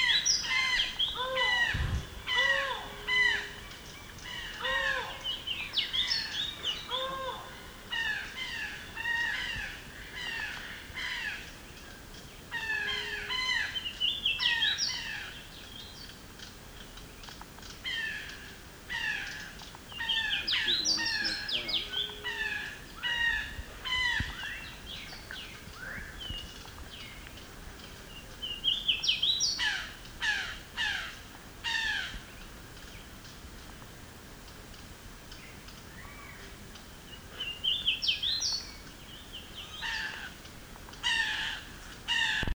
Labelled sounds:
Golden-crowned Warbler (Basileuterus culicivorus)